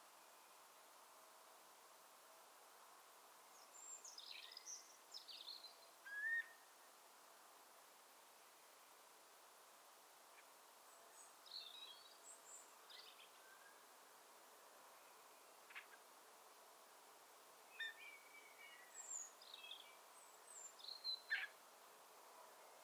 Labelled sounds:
Eurasian Curlew (Numenius arquata)
- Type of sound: flight call